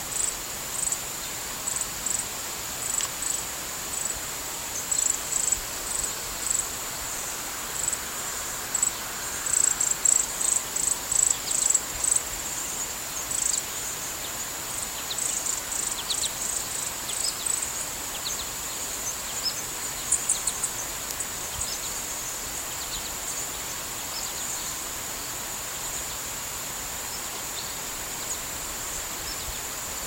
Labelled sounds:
Chipping Sparrow (Spizella passerina)
- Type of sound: begging call
- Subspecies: passerina
- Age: juvenile
- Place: Croton Point Park, Croton-on-Hudson, Westchester County, New York, United States
- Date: 2015-08-12 18:30